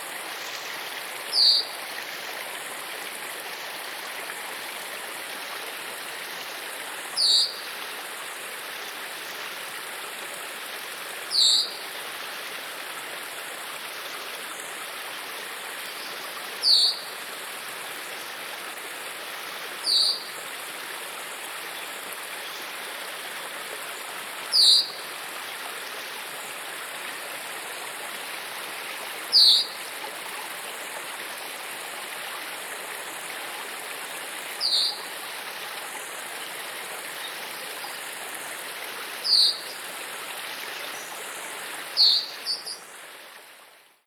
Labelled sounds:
Blue Whistling Thrush (Myophonus caeruleus)
- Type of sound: call